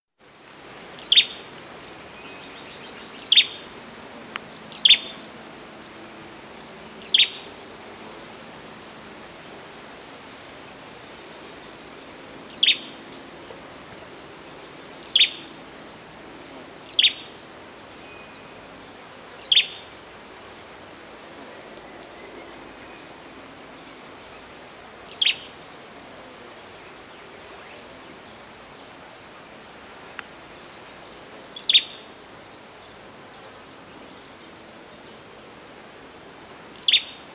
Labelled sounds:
Ashy Tailorbird (Orthotomus ruficeps)
- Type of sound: call
- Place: Pulau Ubin, Singapore
- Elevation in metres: 10
- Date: 2018-02-13 11:24
- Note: Same individual as XC402971